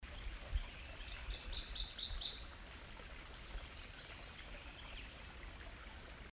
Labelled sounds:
Prothonotary Warbler (Protonotaria citrea)
- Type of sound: song
- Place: Hardin, Marshall County, Kentucky, United States
- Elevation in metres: 110
- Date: 2016-04-26 10:30